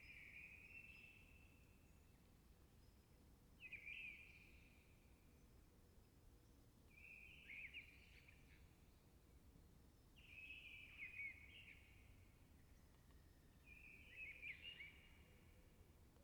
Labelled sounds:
Mistle Thrush (Turdus viscivorus)
- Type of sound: song